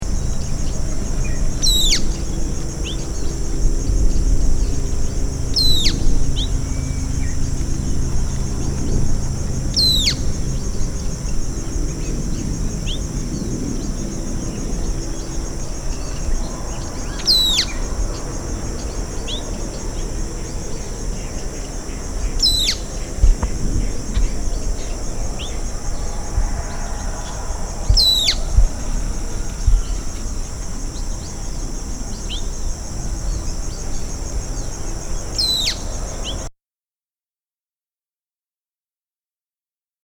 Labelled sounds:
Social Flycatcher (Myiozetetes similis)
- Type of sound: call
- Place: Minatitlan, refineria de SAnta Alejandrina, Veracruz, Mexico
- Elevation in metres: 10
- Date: 2011-06-28